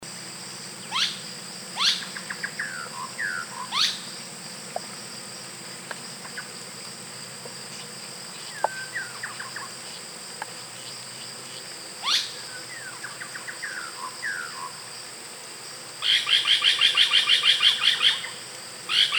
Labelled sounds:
Para Foliage-gleaner (Automolus paraensis)
- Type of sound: canto
- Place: Trilha Mata da Lagoa - Carajás, Parauapebas-PA, Pará, Brazil
- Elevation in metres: 680
- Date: 2017-04-03 08:15
- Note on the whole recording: habitat:Amazônia - Centro Xingu; recorder:Sony PCM-M10; microphone:Sennheiser ME-066; volume setting:6.; weather:Nublado